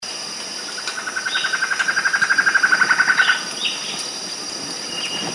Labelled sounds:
Amazonian Antshrike (Thamnophilus amazonicus)
- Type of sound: song
- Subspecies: amazonicus
- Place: El Refugio Huanchaca, Santa Cruz, Bolivia
- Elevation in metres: 200
- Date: 2005-05-03